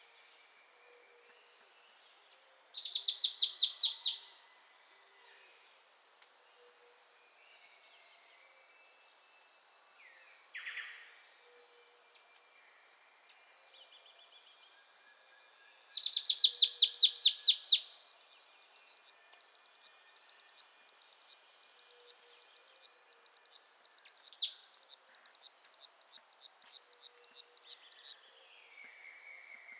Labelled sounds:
Black-throated Antbird (Myrmophylax atrothorax)